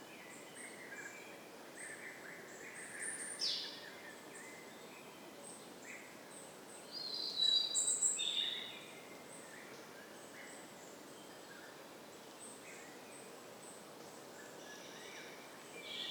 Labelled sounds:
Common Blackbird (Turdus merula)
- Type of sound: song